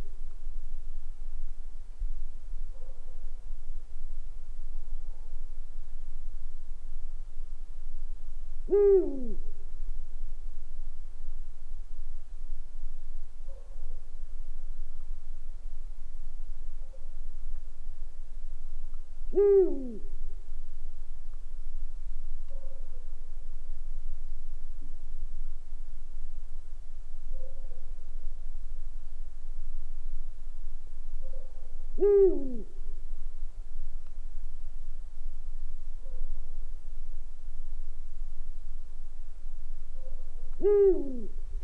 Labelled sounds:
Eurasian Eagle-Owl (Bubo bubo)
- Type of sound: song